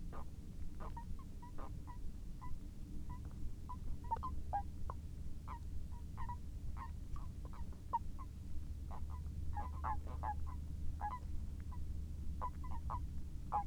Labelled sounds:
Common Toad (Bufo bufo)
- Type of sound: advertisement call